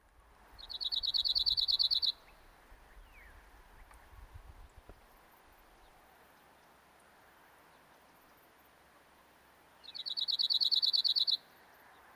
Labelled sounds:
Cirl Bunting (Emberiza cirlus)
- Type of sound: song
- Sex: male
- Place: Ninski Stanovi, Općina Nin, Zadarska županija, Croatia
- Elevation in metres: 30
- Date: 2019-08-18 08:00